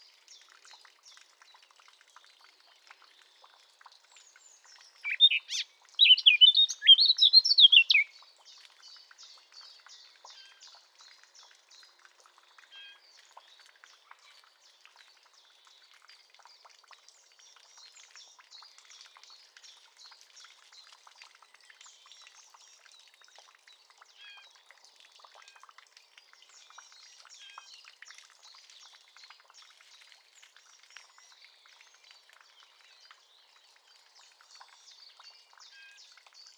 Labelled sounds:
Eurasian Blackcap (Sylvia atricapilla)